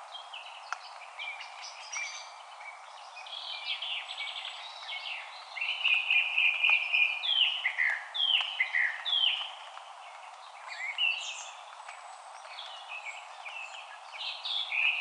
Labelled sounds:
Song Thrush (Turdus philomelos)
- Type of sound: song